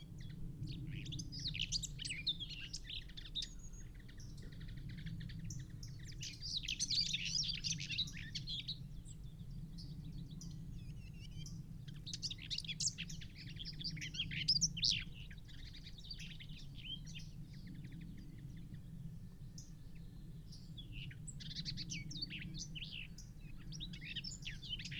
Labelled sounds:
Common Whitethroat (Curruca communis)
- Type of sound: song